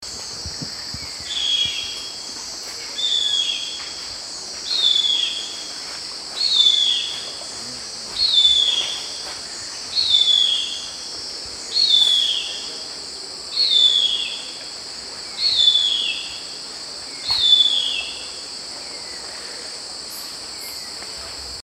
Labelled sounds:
Harpy Eagle (Harpia harpyja)
- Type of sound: call
- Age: juvenile
- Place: Rio Javarí, AM. Reserva Natural Palmarí, Brazil
- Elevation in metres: 80
- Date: 2020-09-21 09:00